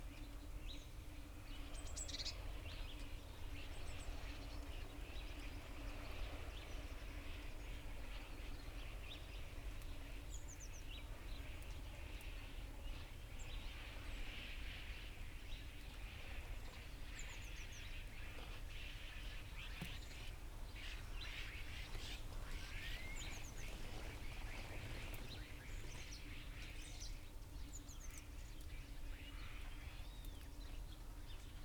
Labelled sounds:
Common Starling (Sturnus vulgaris)
- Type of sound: call, wing beats
- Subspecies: vulgaris
- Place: Ryedale District, (nearHelperthorpe) North Yorkshire, England, United Kingdom
- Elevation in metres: 80
- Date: 2021-12-27 08:12